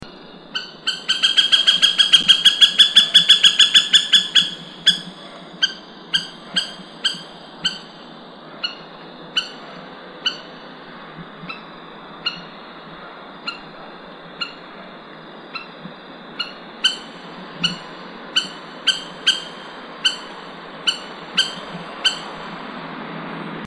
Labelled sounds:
Slaty-breasted Wood Rail (Aramides saracura)
- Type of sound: alarm call
- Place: Itapevi, São Paulo, Brazil
- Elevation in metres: 950
- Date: 2012-06-03 06:30